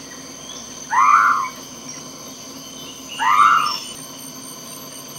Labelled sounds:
Blyth's Frogmouth (Batrachostomus affinis)
- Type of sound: call
- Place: Johor, Panti Forest Reserve, Bunker Trail, cKm5, Malaysia
- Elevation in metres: 40
- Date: 2023-08-31 08:00